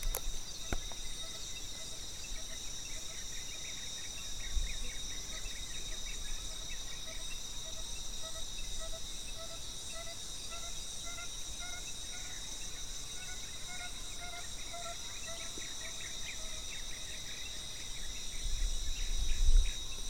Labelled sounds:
Lyre-tailed Honeyguide (Melichneutes robustus)
- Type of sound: song
- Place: Lompole, Bandundu, Mai-Ndombe, Congo (Democratic Republic)
- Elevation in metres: 360
- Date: 2023-01-28
- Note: Display in flight